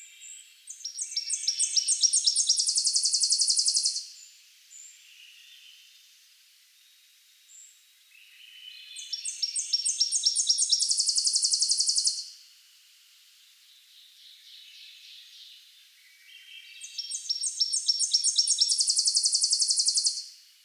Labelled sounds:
Tennessee Warbler (Leiothlypis peregrina)
- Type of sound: song